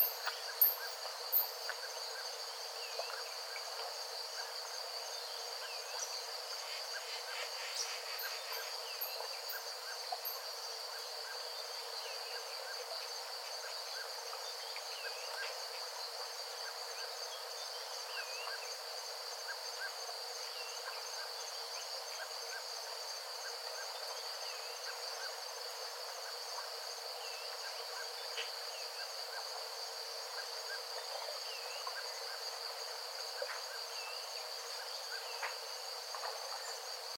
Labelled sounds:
Freckled Nightjar (Caprimulgus tristigma)
- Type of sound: call